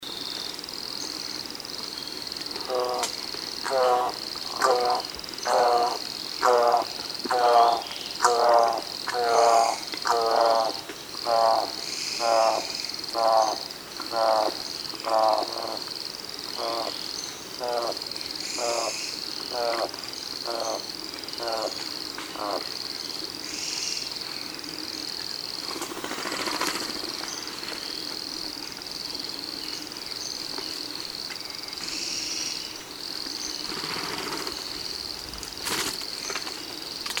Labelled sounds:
Spot-billed Toucanet (Selenidera maculirostris)
- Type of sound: song
- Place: Boa Nova, BA - wet forest, Brazil
- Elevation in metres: 825
- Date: 2002-07-23 07:55
- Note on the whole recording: Humid forest. Three birds, moving from tree to tree